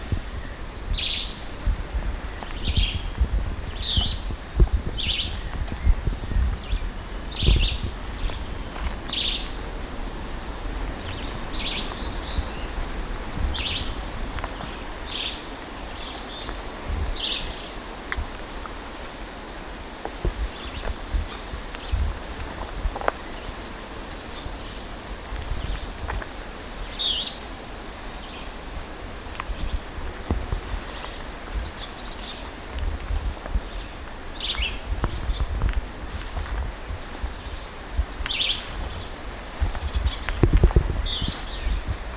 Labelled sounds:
Greenish Elaenia (Myiopagis viridicata)
- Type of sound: song
- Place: PP Urugua-i, Misiones, Argentina
- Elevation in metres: 320
- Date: 2018-12-02 08:30
- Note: Tres partes "fiuu-UI"